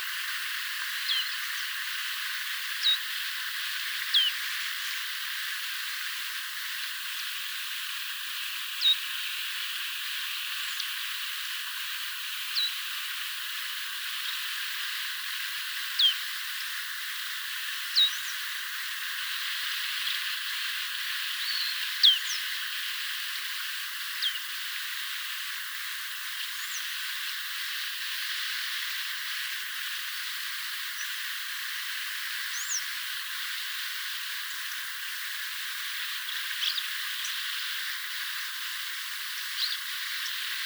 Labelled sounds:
Bolivian Blackbird (Oreopsar bolivianus)
- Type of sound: call